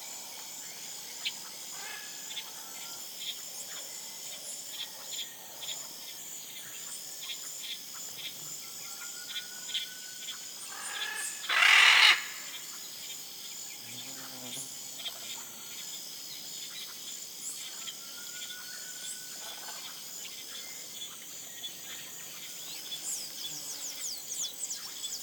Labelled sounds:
Blue-and-yellow Macaw (Ara ararauna)
- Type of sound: song